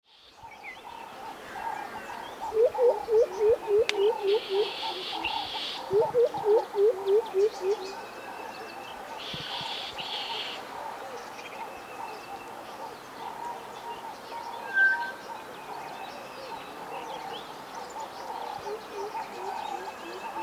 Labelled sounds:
Blue-headed Coucal (Centropus monachus)
- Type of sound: song
- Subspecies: monachus
- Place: Uasin Gishu County, Kenya
- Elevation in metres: 2200
- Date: 2018-11-10 08:00